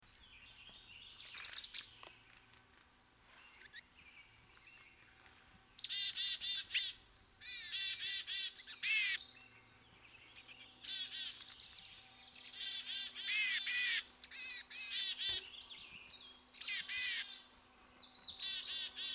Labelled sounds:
Boreal Chickadee (Poecile hudsonicus)
- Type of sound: call
- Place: Chase Brook Bridge, North Maine Woods, Aroostook Co., Maine, United States
- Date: 2010-05-12 07:00